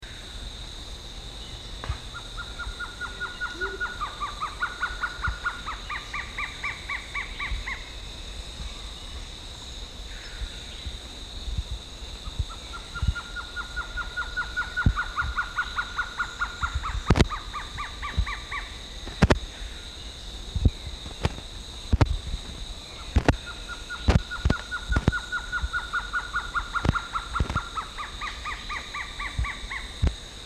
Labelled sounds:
Blue-crowned Trogon (Trogon curucui)
- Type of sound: song
- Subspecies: curucui
- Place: Cristalino Jungle Lodge, MT, Brazil
- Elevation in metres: 250
- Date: 2004-04-05